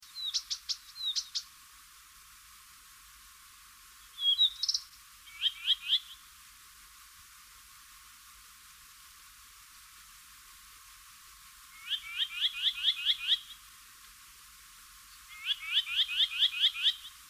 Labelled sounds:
Blyth's Reed Warbler (Acrocephalus dumetorum)
- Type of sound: song
- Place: Väse, Ölmeviken, Värmland, Sweden
- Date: 1984-06-10